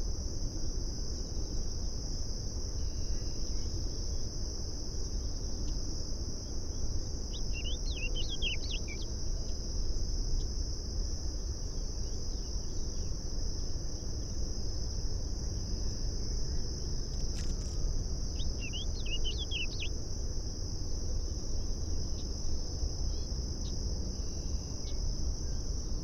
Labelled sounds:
Grey-crowned Yellowthroat (Geothlypis poliocephala)
- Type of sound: song